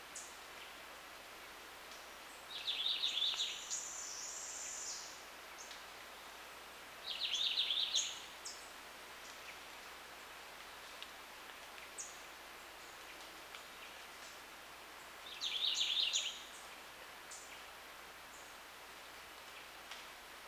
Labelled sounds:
Rufous-naped Greenlet (Pachysylvia semibrunnea)
- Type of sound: song